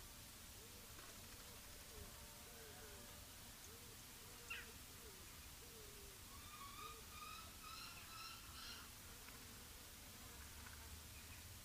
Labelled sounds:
Common Kestrel (Falco tinnunculus)